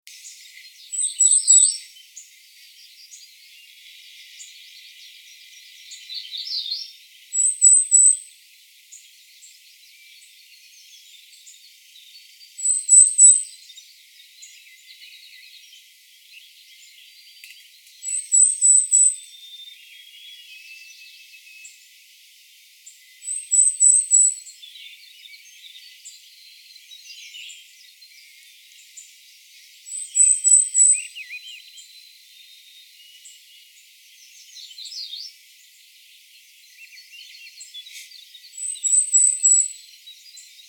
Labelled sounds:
Cape May Warbler (Setophaga tigrina)
- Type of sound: song
- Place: Stony River Road, Lake Co., Minnesota, United States
- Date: 2007-06-11 09:30
- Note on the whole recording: with three and four notes in song